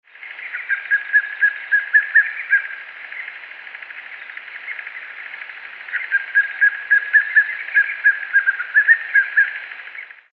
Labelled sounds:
Wing-barred Piprites (Piprites chloris)
- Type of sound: song
- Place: Reserva Itaipu, Alto Parana, Paraguay
- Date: 2000-05-15